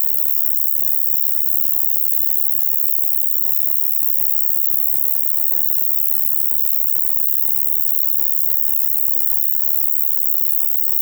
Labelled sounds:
Roesel’s Bush-cricket (Roeseliana roeselii)
- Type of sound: calling song